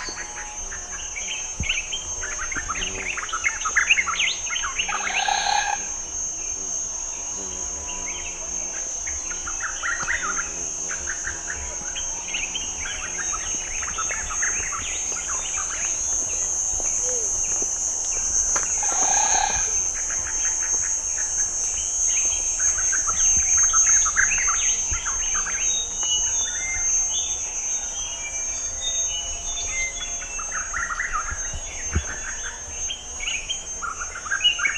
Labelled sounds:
Grey-headed Broadbill (Smithornis sharpei)
- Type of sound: song